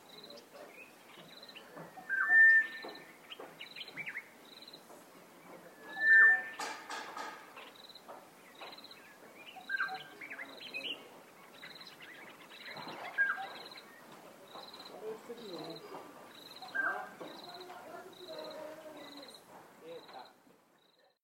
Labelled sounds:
Black-headed Oriole (Oriolus larvatus)
- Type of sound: song